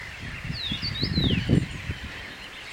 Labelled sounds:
Common Rosefinch (Carpodacus erythrinus)
- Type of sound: song
- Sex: male
- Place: Gmina Przeciszów (near Przeciszów), oświęcimski, małopolskie, Poland
- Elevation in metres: 30
- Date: 2015-06-12 11:00